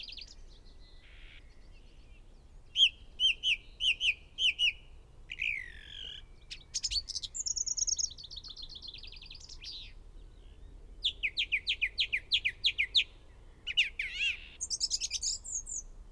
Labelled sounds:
Song Thrush (Turdus philomelos)
- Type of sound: song
- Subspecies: clarkei
- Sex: male
- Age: adult
- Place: Ryedale District (near Helperthorpe), North Yorkshire, England, United Kingdom
- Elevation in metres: 90
- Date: 2021-05-13 07:43